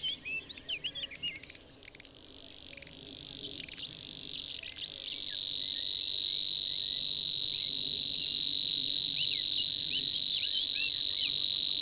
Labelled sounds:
Savi's Warbler (Locustella luscinioides)
- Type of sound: song